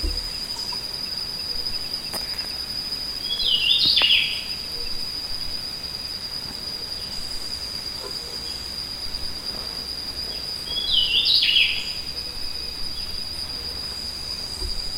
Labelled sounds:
Speckle-breasted Wren (Pheugopedius sclateri)
- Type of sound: long song